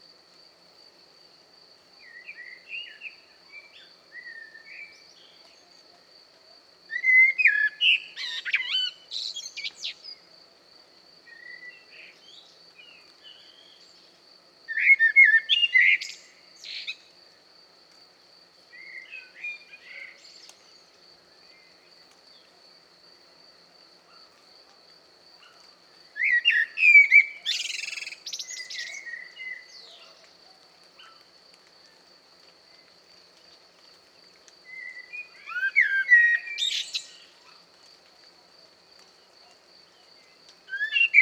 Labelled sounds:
Common Blackbird (Turdus merula)
- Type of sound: song